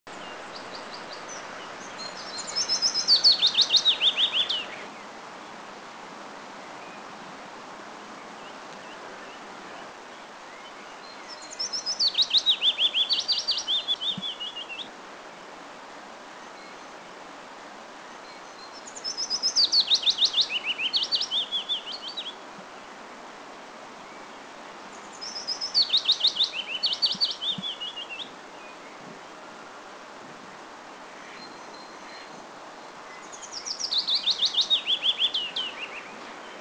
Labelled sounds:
Willow Warbler (Phylloscopus trochilus)
- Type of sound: song
- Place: Viersel, Antwerp, Flanders, Belgium
- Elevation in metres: 10
- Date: 2010-05-15 08:00